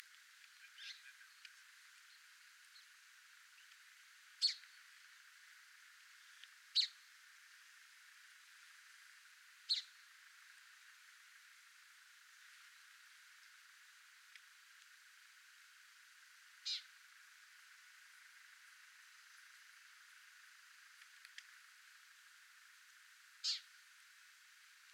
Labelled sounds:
Iago Sparrow (Passer iagoensis)
- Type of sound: call
- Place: Cidade Vehla, Ribeira Grande de Santiago, Ribeira Grande de Santiago, Cape Verde
- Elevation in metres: 100
- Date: 2022-04-13 09:30